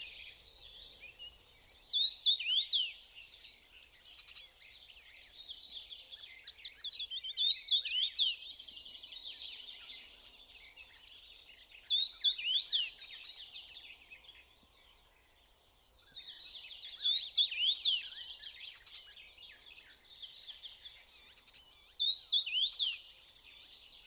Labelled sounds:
Common Rosefinch (Carpodacus erythrinus)
- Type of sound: song